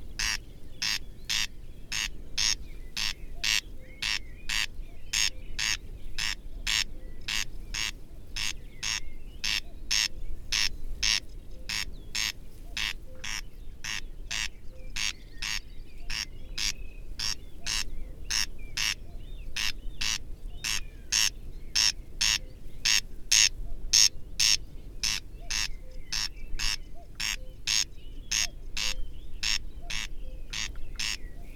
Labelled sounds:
Corn Crake (Crex crex)
- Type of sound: song